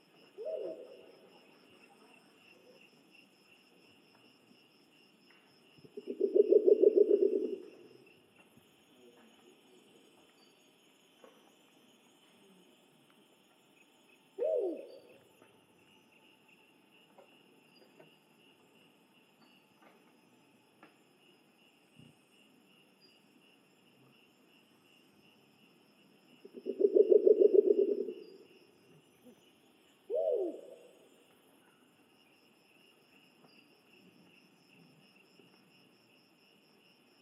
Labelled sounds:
Black-banded Owl (Strix huhula)